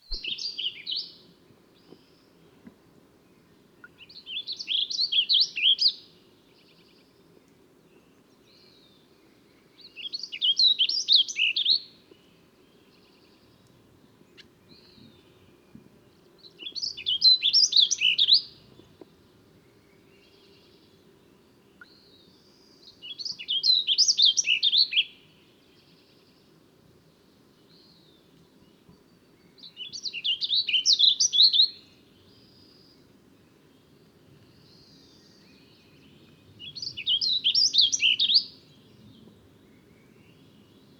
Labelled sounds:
Warbling Vireo (Vireo gilvus)
- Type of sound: song
- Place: Widgeon Creek, British Columbia, Canada
- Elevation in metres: 10
- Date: 2019-06-24 11:00